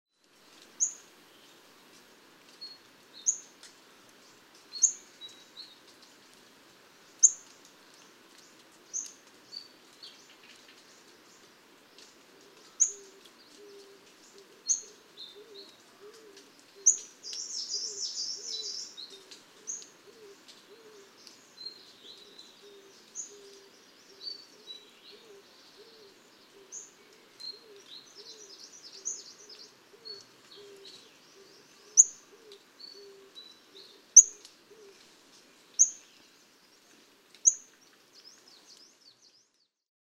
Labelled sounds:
Ashy-throated Warbler (Phylloscopus maculipennis)
- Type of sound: call
- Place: Chopta, Kedarnath NP, Uttarakhand, India
- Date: 2019-04-18 06:30